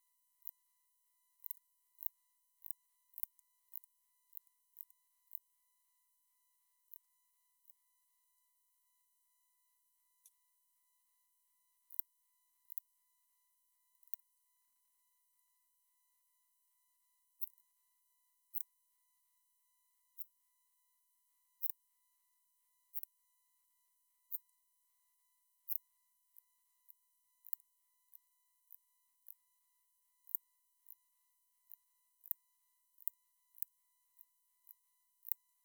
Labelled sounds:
Mediterranean Katydid (Phaneroptera nana)